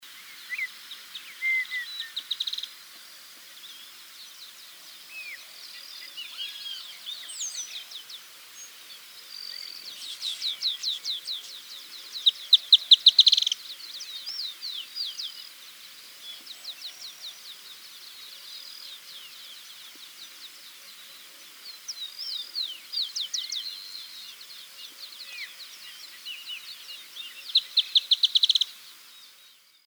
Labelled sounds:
Firewood-gatherer (Anumbius annumbi)
- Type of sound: song
- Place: Parque Nacional Serra da Canastra, São Roque de Minas, MG, Brazil
- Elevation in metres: 1350
- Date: 2002-10-31 16:37
- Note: Cerrado with rocky outcrops